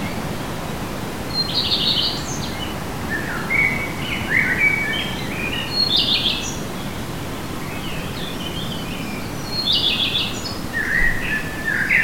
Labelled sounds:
Common Redstart (Phoenicurus phoenicurus)
- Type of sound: song